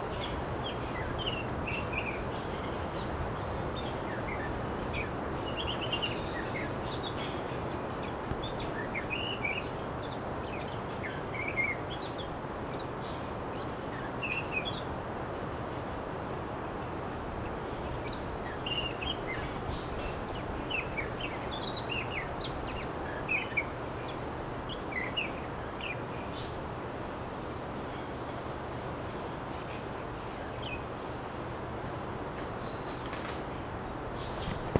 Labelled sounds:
Seychelles Warbler (Acrocephalus sechellensis)